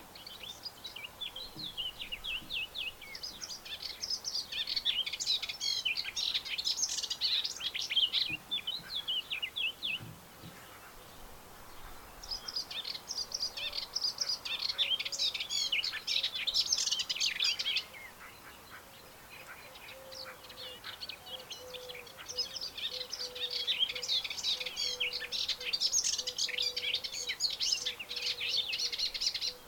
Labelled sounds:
Melodious Warbler (Hippolais polyglotta)
- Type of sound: song